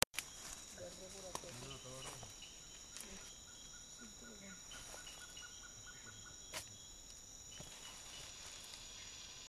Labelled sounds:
Scale-crested Pygmy Tyrant (Lophotriccus pileatus)
- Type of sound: Song, two birds
- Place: Santa Cecilia, Serrania de San Lucas, Colombia
- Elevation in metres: 1550
- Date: 2010-01-08 14:00